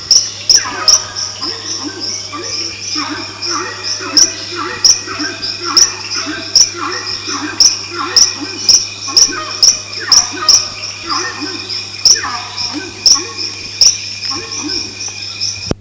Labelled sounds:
Horned Screamer (Anhima cornuta)
- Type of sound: call, duet
- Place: Cocha Cashu Biological Station, Manu National Park, Peru
- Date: 2002-09-25
- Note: series of loud calls by single bird. Habitat: Evergreen lowland forest, Flood plain forest. Ref: CC11A183